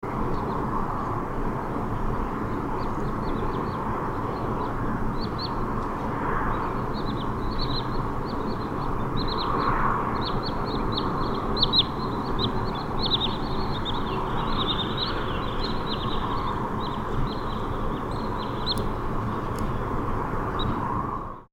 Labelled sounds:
Wood Sandpiper (Tringa glareola)
- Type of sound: nocturnal flight call
- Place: Helsinki, Helsinki, Uusimaa, Finland
- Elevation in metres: 40
- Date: 2021-05-13 23:15